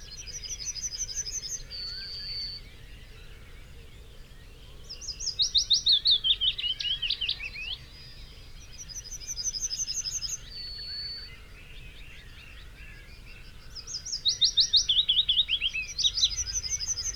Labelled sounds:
Willow Warbler (Phylloscopus trochilus)
- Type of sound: song